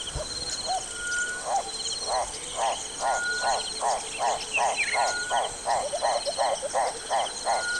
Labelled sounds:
Fischer's Turaco (Tauraco fischeri)
- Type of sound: song
- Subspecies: zanzibaricus
- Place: Unguja Ukuu (western part of Jozani NP_rarely visited_includes birds from just outside the forest), Tanzania
- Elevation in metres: 35
- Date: 2021-01-29 13:22